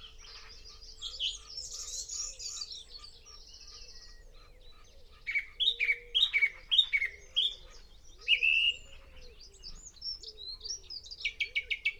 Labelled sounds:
Song Thrush (Turdus philomelos)
- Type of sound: song